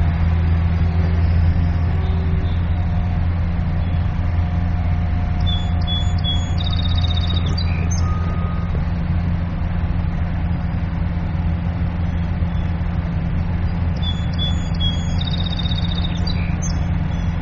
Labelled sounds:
Song Sparrow (Melospiza melodia)
- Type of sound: song